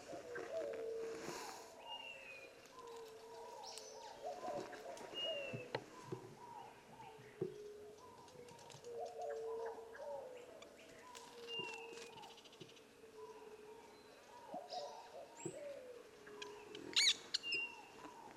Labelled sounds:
Rufous-backed Thrush (Turdus rufopalliatus)
- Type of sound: call